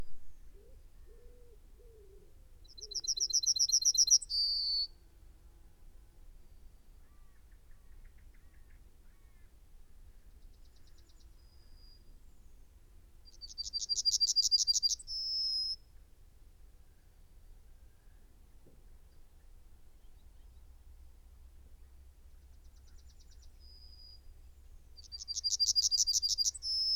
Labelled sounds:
Yellowhammer (Emberiza citrinella)
- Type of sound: song
- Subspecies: citrinella
- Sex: male
- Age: adult
- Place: Ryedale District, (near West Lutton), North Yorkshire, England, United Kingdom
- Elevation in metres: 100
- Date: 2019-08-03 08:37